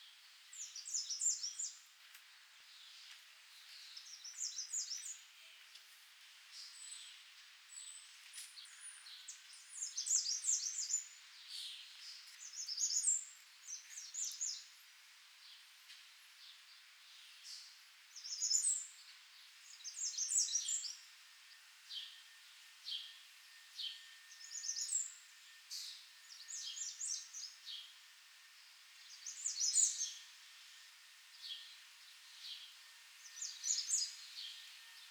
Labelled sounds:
American Redstart (Setophaga ruticilla)